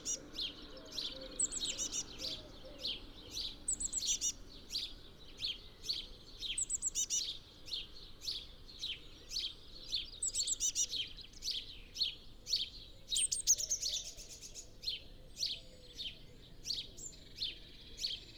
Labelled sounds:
Eurasian Blue Tit (Cyanistes caeruleus)
- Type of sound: call
- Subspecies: obscurus
- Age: adult
- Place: Ryedale District (near Helperthorpe), North Yorkshire, England, United Kingdom
- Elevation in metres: 80
- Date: 2022-04-22 05:37